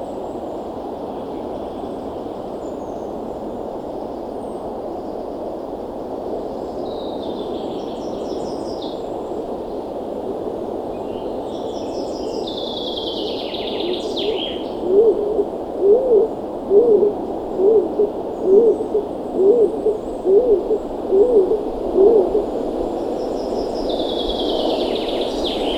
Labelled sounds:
Stock Dove (Columba oenas)
- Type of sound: song